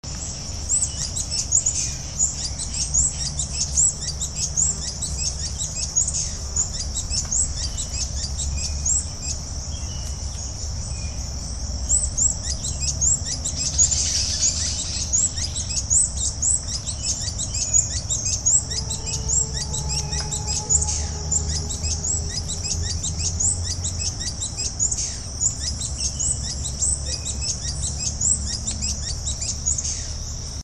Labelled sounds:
Dusky-throated Hermit (Phaethornis squalidus)
- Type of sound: song
- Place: Garuva, Santa Catarina, Brazil
- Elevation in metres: 168
- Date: 2010-01-18 08:00